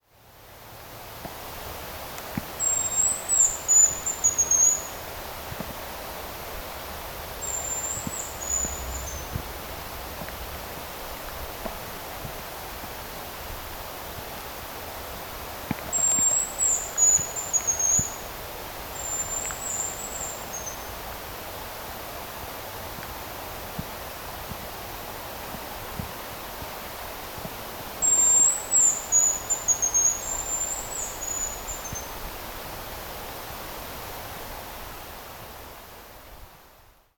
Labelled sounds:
Hazel Grouse (Tetrastes bonasia)
- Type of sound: duet, song
- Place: Bladmyrans Naturreservat Gävle, Gävle Municipality, Gavleborg County, Sweden
- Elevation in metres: 20
- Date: 2023-01-26 08:30